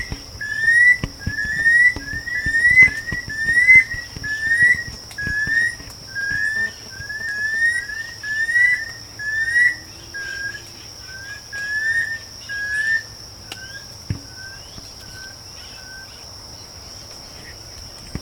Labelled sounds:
Uniform Crake (Amaurolimnas concolor)
- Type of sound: song
- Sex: female, male
- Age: juvenile
- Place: Agronomia UFGO - Rio Meia Ponte/Córrego Samambaia., Brazil
- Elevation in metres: 800
- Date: 2019-02-13 06:30
- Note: Ave muito rara descoberta pelo biólogo pesquisador Prof. Jayrson Araujo, dentro de uma área restrita de mata riparia, para pesquisas academias da Universidade Federal de Goias - Córrego Samambaia, Setor Samambaia - Agronomia UFGO. ( Na companhia do Prof. Jayrson Araujo)